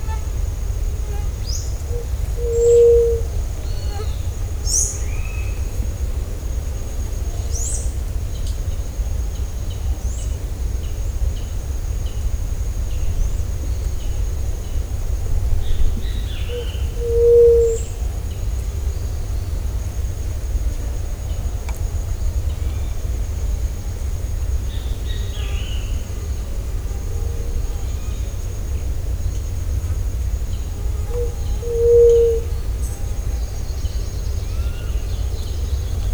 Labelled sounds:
White-tipped Dove (Leptotila verreauxi)
- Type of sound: song
- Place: Rio João Mendes, Niterói, Rio de Janeiro, Brazil
- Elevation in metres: 0
- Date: 2020-11-07 08:40